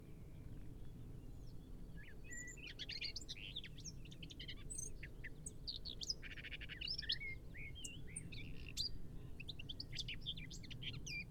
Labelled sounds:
Common Whitethroat (Curruca communis)
- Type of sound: song
- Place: Ryedale District (near Helperthorpe), North Yorkshire, England, United Kingdom
- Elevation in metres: 80
- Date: 2017-04-28 07:40